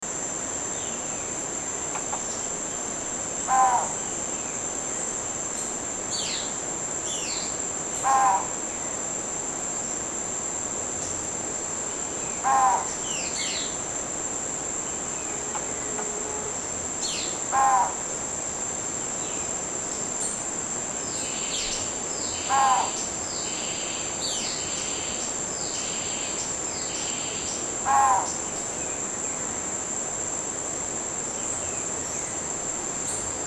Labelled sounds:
Broad-billed Motmot (Electron platyrhynchum)
- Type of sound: song
- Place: Anchicayá Nature Camp, Colombia
- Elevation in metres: 850
- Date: 2018-11-17 08:30